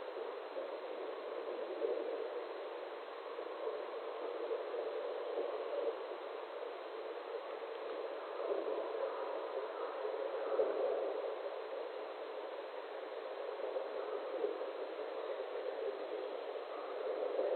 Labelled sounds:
Tawny Owl (Strix aluco)